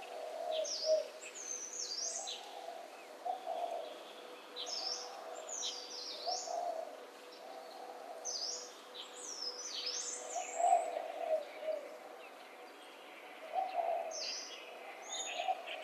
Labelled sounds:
Yellow-browed Warbler (Phylloscopus inornatus)